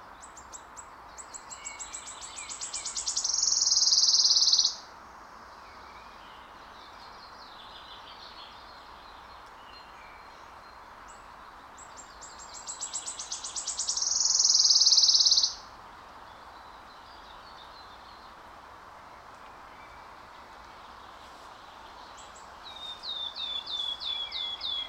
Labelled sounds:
Wood Warbler (Phylloscopus sibilatrix)
- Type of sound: song